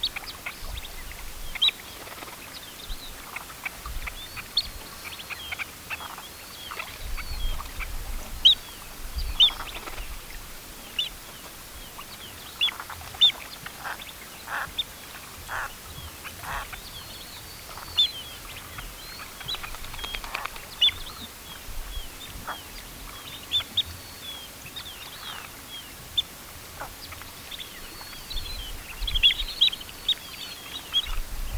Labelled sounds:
American Avocet (Recurvirostra americana)
- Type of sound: call
- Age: adult
- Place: Corpus Christi, Nueces County, Texas, United States
- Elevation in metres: 0
- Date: 1999-02-06 09:30
- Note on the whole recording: Several Avecets among a group of shorebirds and waders, in lower section of Oso Creek, in Corpus Christi, Texas